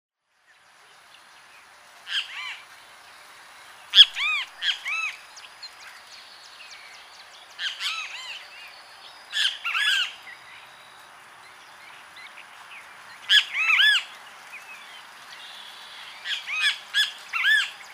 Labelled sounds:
Great Kiskadee (Pitangus sulphuratus)
- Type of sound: call, flight call
- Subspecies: texanus
- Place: San Ygnacio, Zapata Co, Texas, United States
- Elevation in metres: 90
- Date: 2015-05-10 12:59
- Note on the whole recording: hidden pair moving through dense new growth along river, seen interacting in flight at 2:22